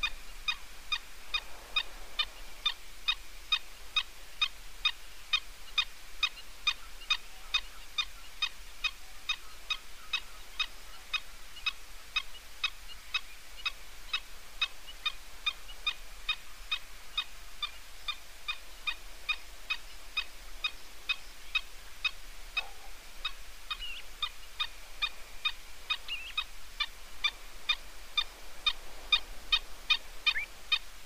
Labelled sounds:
Black-winged Stilt (Himantopus himantopus)
- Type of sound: call